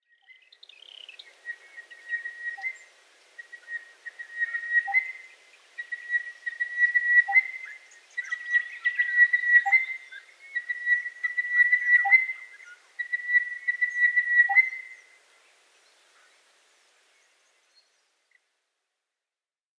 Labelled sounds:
Crested Bellbird (Oreoica gutturalis)
- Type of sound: song
- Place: Bowra Station, near Cunnamulla, Queensland, Australia
- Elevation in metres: 200
- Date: 2015-10-14 10:00